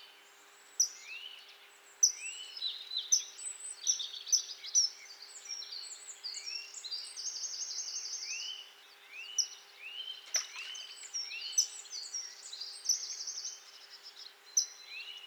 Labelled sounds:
Common Kingfisher (Alcedo atthis)
- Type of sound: song